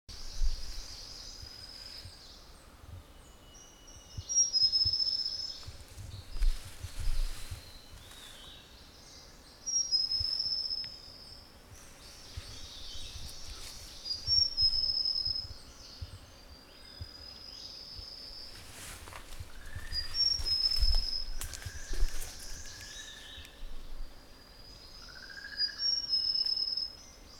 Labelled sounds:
Pygmy Flycatcher (Ficedula hodgsoni)
- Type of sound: song
- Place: Xujiaba, Ailaoshan, Jingdong, Yunnan, China
- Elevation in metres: 2600
- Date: 2016-05-10 08:00